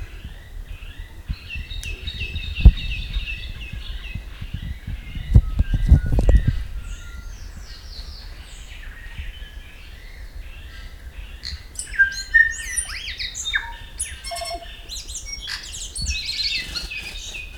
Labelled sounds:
Tui (Prosthemadera novaeseelandiae)
- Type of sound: song